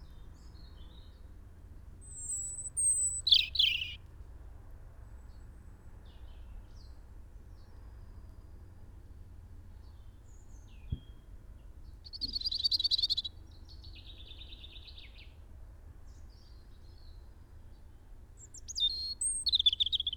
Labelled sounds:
European Robin (Erithacus rubecula)
- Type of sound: song